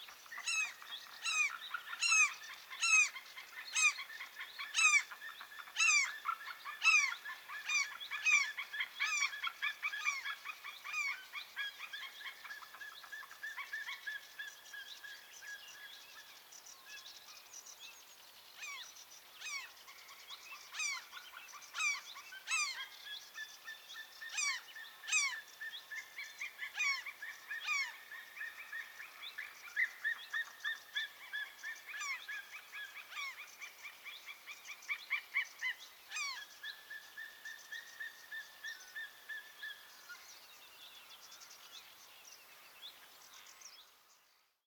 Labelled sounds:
White-tailed Eagle (Haliaeetus albicilla)
- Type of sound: flight call